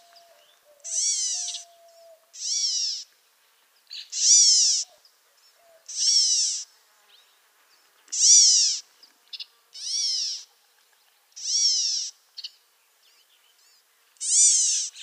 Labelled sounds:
California Gnatcatcher (Polioptila californica)
- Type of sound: call